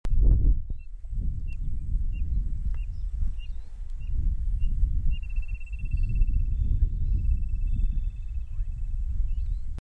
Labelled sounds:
Spotted Nothura (Nothura maculosa)
- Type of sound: song
- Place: Laguna Blanca, Dep. San Pedro, Paraguay
- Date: 2008-10-20
- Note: Dusk